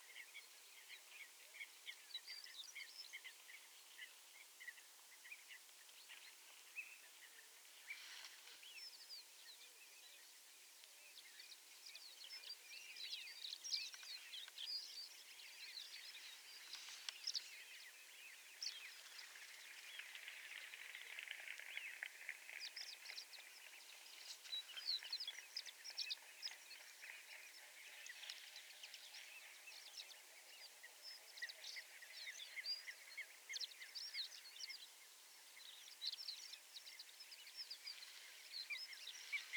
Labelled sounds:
Horned Lark (Eremophila alpestris)